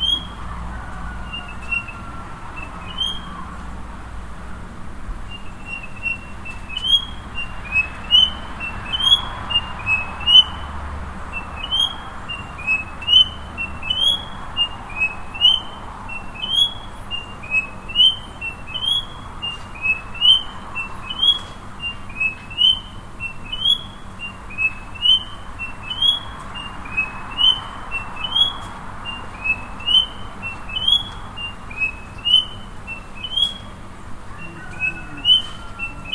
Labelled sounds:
White-browed Robin-Chat (Cossypha heuglini)
- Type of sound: song